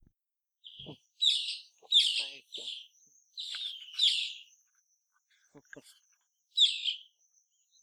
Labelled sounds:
Boat-billed Flycatcher (Megarynchus pitangua)
- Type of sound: flight call
- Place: Parque Eco-Arqueológico Los Naranjos, Santa Cruz de Yojoa (near EL JARAL), Cortés, Honduras
- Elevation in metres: 650
- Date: 2013-11-10 11:00
- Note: dos indiviudos persiguiéndose uno con otro